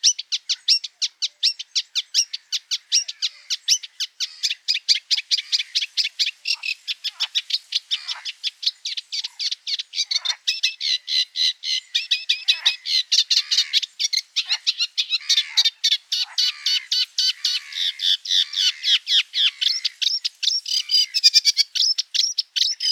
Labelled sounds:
Eurasian Reed Warbler (Acrocephalus scirpaceus)
- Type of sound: song